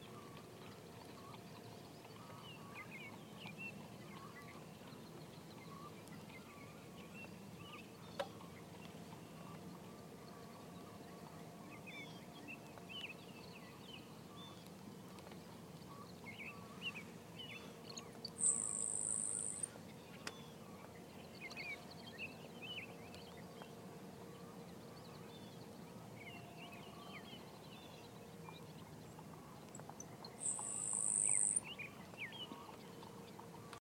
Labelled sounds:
Grasshopper Sparrow (Ammodramus savannarum)
- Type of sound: song